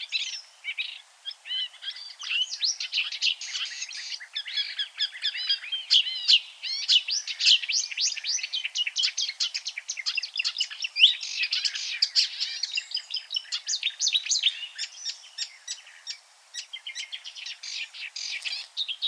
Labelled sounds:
Marsh Warbler (Acrocephalus palustris)
- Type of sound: song